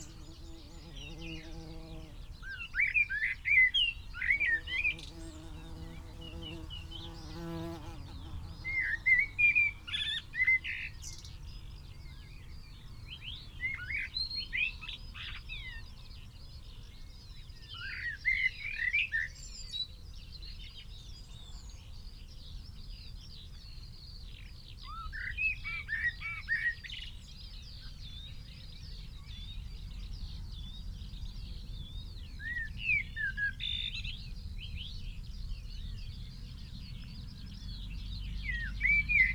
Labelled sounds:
Common Blackbird (Turdus merula)